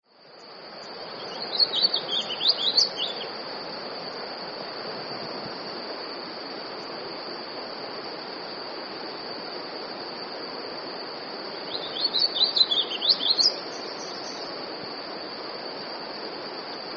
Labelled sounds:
Brown-capped Vireo (Vireo leucophrys)
- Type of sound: song
- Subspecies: josephae
- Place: Finca El Cristal, Cajanuma, Loja, Ecuador
- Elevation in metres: 2000
- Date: 2017-05-17 08:30